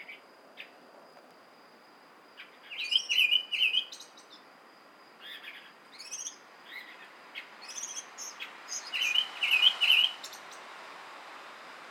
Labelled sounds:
Olive Thrush (Turdus olivaceus)
- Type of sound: dawn song